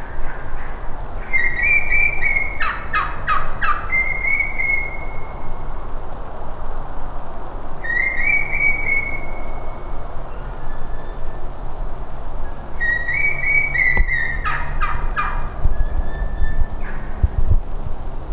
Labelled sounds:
Wild Turkey (Meleagris gallopavo)
- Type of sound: call